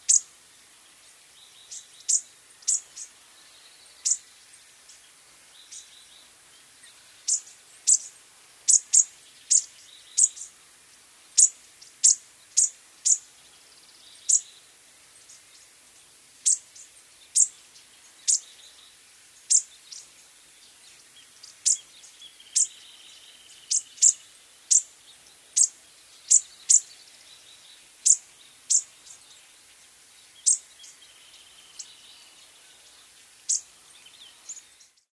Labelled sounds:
American Bushtit (Psaltriparus minimus)
- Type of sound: call